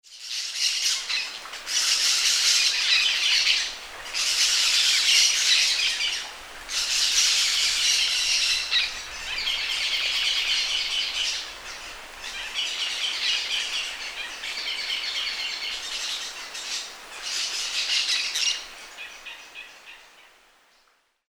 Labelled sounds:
Tui Parakeet (Brotogeris sanctithomae)
- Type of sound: canto
- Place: Várzeas da Balsa, Brazil
- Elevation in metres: 55
- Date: 2018-07-10 12:00